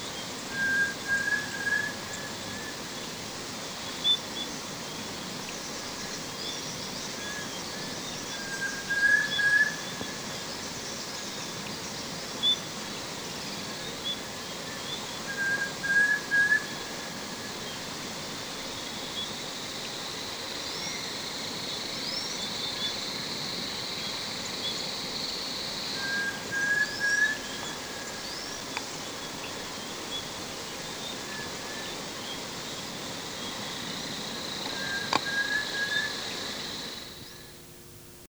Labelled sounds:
Rufous-faced Antpitta (Grallaria erythrotis)
- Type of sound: song